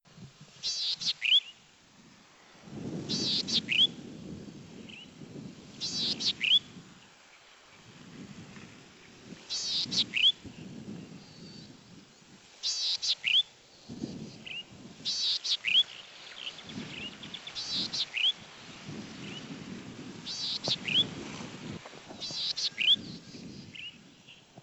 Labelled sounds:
Golden-headed Cisticola (Cisticola exilis)
- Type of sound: call
- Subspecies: semirufus
- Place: Naval, Biliran, Eastern Visayas, Philippines
- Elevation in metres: 160
- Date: 2013-06-15 07:00